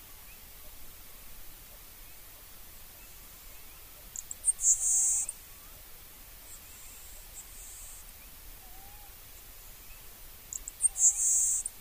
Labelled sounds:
LeConte's Sparrow (Ammospiza leconteii)
- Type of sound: song